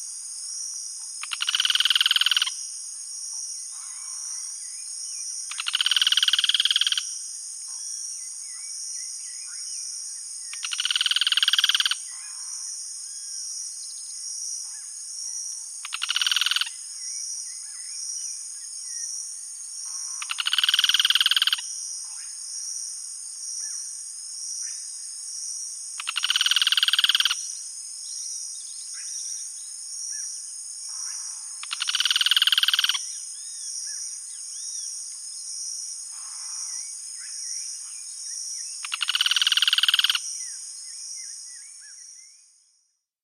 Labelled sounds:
Yellow-chinned Spinetail (Certhiaxis cinnamomeus)
- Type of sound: song